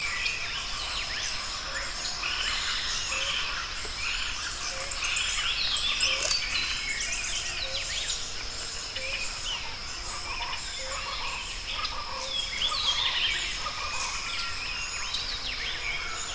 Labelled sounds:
Blue Ground Dove (Claravis pretiosa)
- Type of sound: song
- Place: Uxpanapa road, Vera Cruz, Mexico
- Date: 2001-03-18 06:45
- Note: ID certainty 100%. (Archiv. tape 124 side A track 3 seq. A)